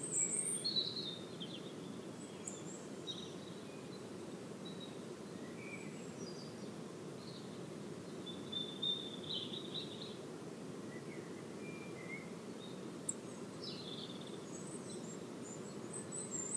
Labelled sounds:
European Robin (Erithacus rubecula)